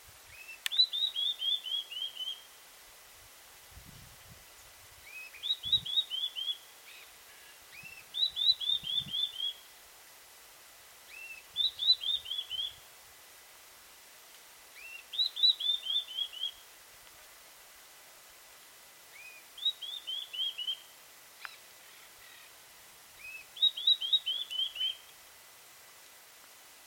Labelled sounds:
Masked Gnatcatcher (Polioptila dumicola)
- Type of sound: song
- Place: Santo Antônio do Leverger, Mato Grosso, Brazil
- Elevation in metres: 150
- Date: 2012-07-19 10:00